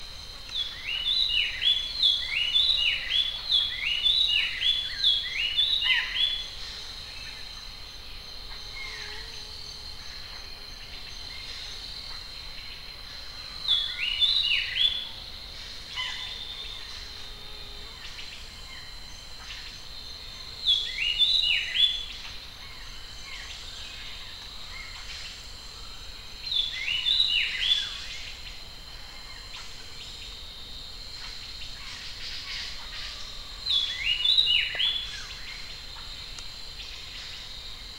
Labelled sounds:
Spot-breasted Wren (Pheugopedius maculipectus)
- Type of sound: song
- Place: La Jungla, Los Tuxtlas, Vera Cruz, Mexico
- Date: 2003-04-06 06:30
- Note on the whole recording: ID certainty 90%. (Archiv. tape 161 side A track 23 seq. A)